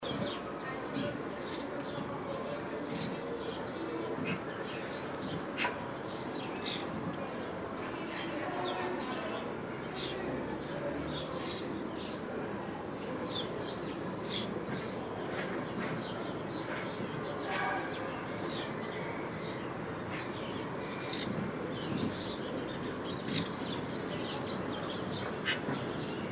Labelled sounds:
Eurasian Magpie (Pica pica)
- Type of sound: song
- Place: Thurrock (near Chafford Hundred), Essex, England, United Kingdom
- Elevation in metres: 20
- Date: 2015-10-02 14:00
- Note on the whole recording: what I would describe as song